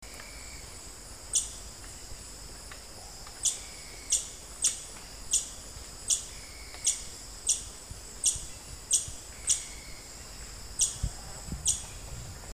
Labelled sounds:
Long-tailed Hermit (Phaethornis superciliosus)
- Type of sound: song?
- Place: camp Aya, Trinité Nature Reserve, French Guiana
- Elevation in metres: 120
- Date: 2009-10-25 10:15